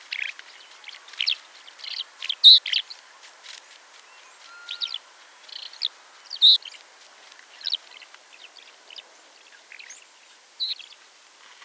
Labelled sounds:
Common Reed Bunting (Emberiza schoeniclus)
- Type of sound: flight call, raspy call
- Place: Saint-Quentin-en-Tourmont, Somme, Hauts-de-France, France
- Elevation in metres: 10
- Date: 2019-01-01 13:00